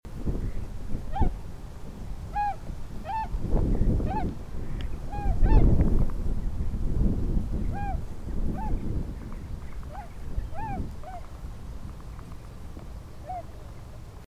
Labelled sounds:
Tundra Swan (Cygnus columbianus)
- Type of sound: flight call
- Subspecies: bewickii
- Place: Dzwonowo Fish pounds, Stargard County, Zachodniopomorskie, Poland
- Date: 2012-11-17 13:00
- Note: calls pairs in flight